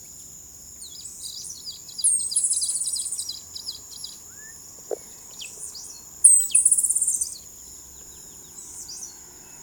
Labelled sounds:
Green-breasted Mango (Anthracothorax prevostii)
- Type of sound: flight call
- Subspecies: iridescens
- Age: adult
- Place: Santa Lucia de las Peñas (near Las Peñas), Eloy Alfaro, Esmeraldas, Ecuador
- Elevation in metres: 0
- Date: 2021-10-02 06:50
- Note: Not sure if the microphone cable was working. But I had it installed in the phone. Bird in flight. I've the feeling that it was a female, but not 100% sure